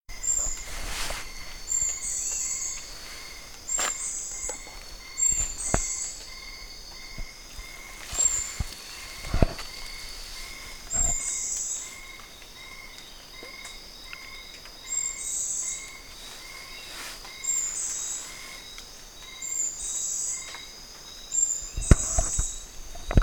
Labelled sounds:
Tatama Tapaculo (Scytalopus alvarezlopezi)
- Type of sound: song
- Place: Pueblo Rico Risaralda, Montezuma road, Colombia
- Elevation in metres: 1600
- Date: 2019-12-27 11:00